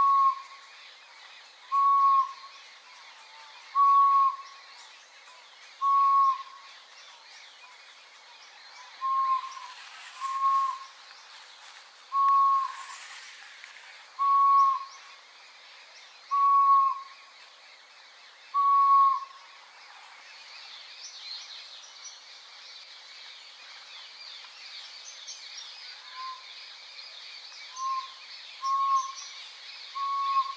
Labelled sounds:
Red-chested Owlet (Glaucidium tephronotum)
- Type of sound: call